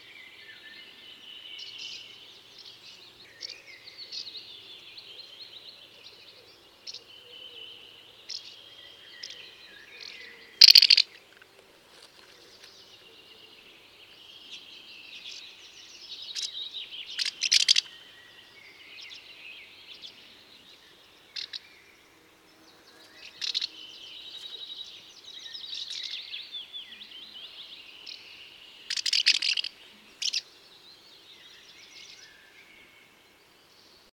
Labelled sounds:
Common House Martin (Delichon urbicum)
- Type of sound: call